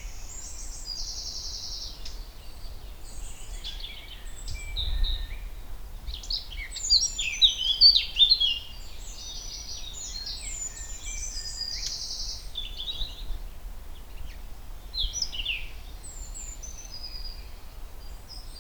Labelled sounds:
Eurasian Blackcap (Sylvia atricapilla)
- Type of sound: song